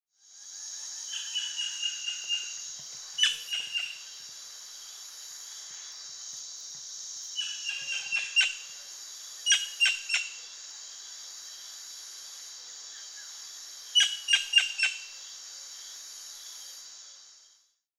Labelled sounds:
Blue-breasted Kingfisher (Halcyon malimbica)